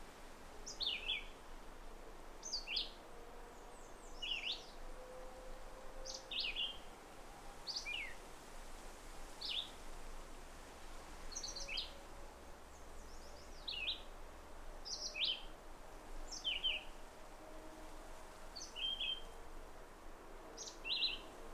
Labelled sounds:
Philadelphia Vireo (Vireo philadelphicus)
- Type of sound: song
- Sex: male
- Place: Waterton Lakes National Park, Alberta, Canada
- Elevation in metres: 1300
- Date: 2016-07-05 09:00
- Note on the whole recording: This was previously an unidentified VIREO. Discussions with others has narrowed the vocalization down to either Red-eyed Vireo or Philadelphia Vireo. Visual markers indicate that this was a Philadelphia Vireo. Visual description below: Two of us observed it. It had yellow underparts but there could have been some amount of yellow light reflected from the aspen leaves so I am a bit cautious about that conclusion. However, it had a distinct eyebrow but not a red eye. Philadelphia Vireo would be well out of its known range here, but not habitat. It is not unheard of to have "boreal" breeding species along the front of the Rocky Mtns and well to the south. Aspen leaves rustling in the wind. Some highway traffic